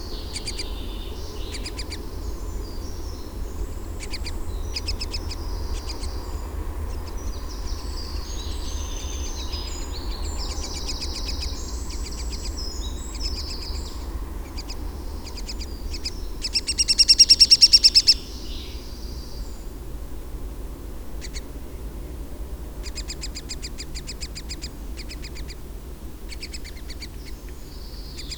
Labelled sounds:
Middle Spotted Woodpecker (Dendrocoptes medius)
- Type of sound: begging call
- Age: juvenile
- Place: Dourdan, Essonne, Île-de-France, France
- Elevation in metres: 160
- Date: 2009-05-24 10:00
- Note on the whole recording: Adults seen. Juvenile(s) still at the hollow